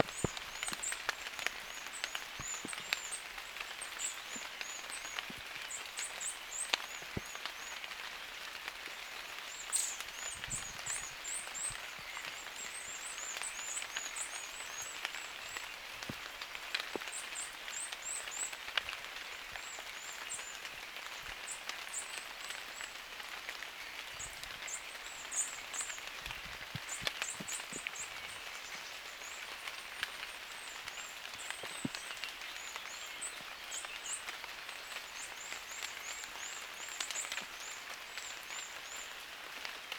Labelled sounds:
Eurasian Nuthatch (Sitta europaea)
- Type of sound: call
- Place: Jelenia Góra, Jelenia Góra, Dolnośląskie, Poland
- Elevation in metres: 340
- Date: 2020-06-29 10:40
- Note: Comments: More than one bird in the recording. Recording modifications: No edits. Recorded using Olympus LS-P1. Habitat (inc. vegetation and level): Trees growing on the side of a river. Birds located in a short oak. Behaviour: Birds that were observed hopping among the twigs of the oak, while the recordist stood under it. Sex (with ID cues): None. Weather and other conditions: Rainy morning. Comments on other birds: None